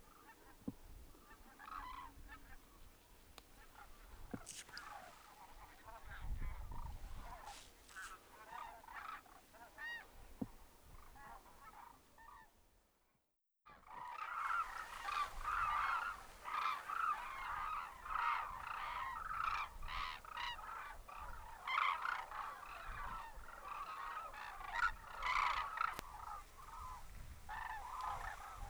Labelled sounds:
Hooded Crane (Grus monacha)